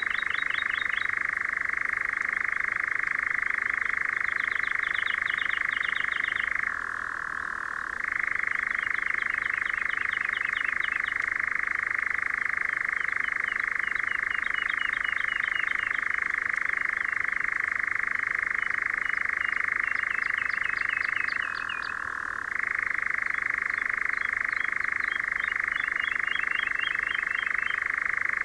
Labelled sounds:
European Nightjar (Caprimulgus europaeus)
- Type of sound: song